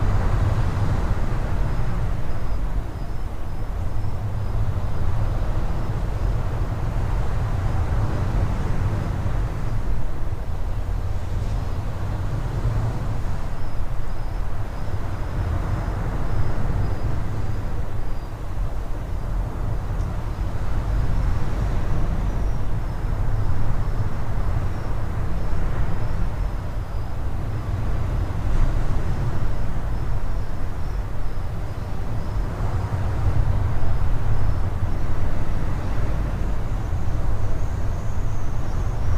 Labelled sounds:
White-rumped Swift (Apus caffer)